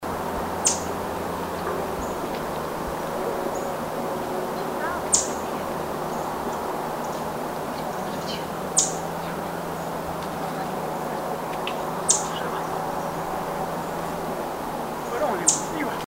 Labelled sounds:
Scaly-breasted Cupwing (Pnoepyga albiventer)
- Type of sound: call
- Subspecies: albiventer
- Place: Mongar, Bhutan
- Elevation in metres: 1600
- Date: 2012-11-17 10:30